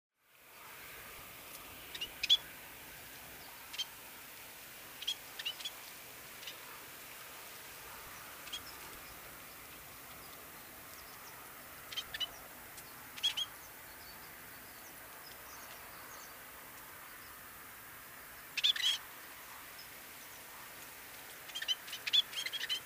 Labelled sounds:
Scaly-breasted Munia (Lonchura punctulata)
- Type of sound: call, flight call
- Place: Fort Rosecrans National Cemetery, San Diego, California, United States
- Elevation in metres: 100
- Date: 2018-10-23 09:40
- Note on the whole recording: dozen